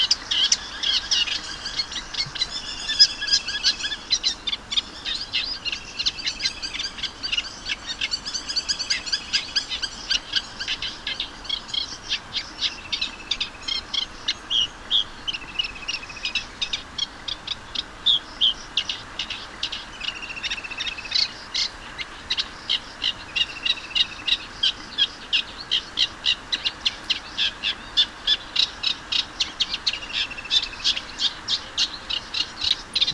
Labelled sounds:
Eurasian Reed Warbler (Acrocephalus scirpaceus)
- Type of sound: song
- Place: Bik'at Beit She'an (near Kfar Ruppin), North District, Israel
- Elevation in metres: -250
- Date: 2019-04-06 10:00